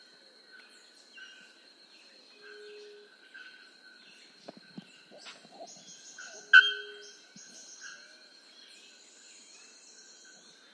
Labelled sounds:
Bare-throated Bellbird (Procnias nudicollis)
- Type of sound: song